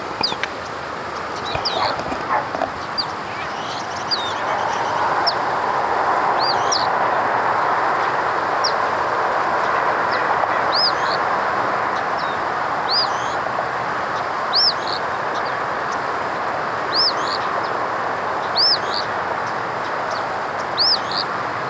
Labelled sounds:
Eastern Phoebe (Sayornis phoebe)
- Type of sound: call
- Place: Malibu Legacy Park, Los Angeles County, California, United States
- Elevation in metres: 10
- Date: 2013-12-15 14:37
- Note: Natural vocalizations by an eastern phoebe. Malibu legacy park is an open area with scattered bushes and native grasses that surround a small wetland. The bird was about 10 meters from me when it was vocalizing. Eastern phoebe is a rare bird at this location. Entered into Xeno-Canto primarily for documentation. Photographed extensively. The eastern phoebe often chased a black phoebe while we watched. Both species are audible on the recording. Abundant noise from vehicles on Pacific Coast Highway is also audible. Equipment: Olympus LS-10S equipped with a Sennheiser MKE-400. File modifications: cropped at both ends